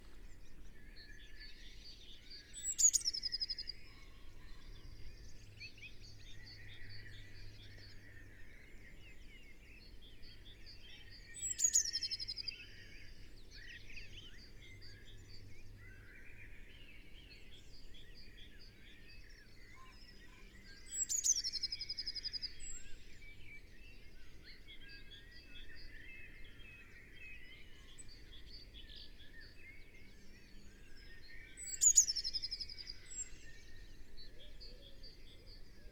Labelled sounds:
Eurasian Blue Tit (Cyanistes caeruleus)
- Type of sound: call
- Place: Ryedale District (near Helperthorpe), North Yorkshire, England, United Kingdom
- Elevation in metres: 80
- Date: 2017-04-30 04:56